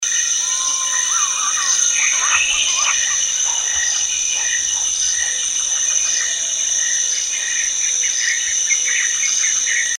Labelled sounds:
African Green Pigeon (Treron calvus)
- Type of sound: song
- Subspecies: calvus
- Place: Cameroon Rengo Camp, Korup National Park, Cameroon
- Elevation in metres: 100
- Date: 2012-03-30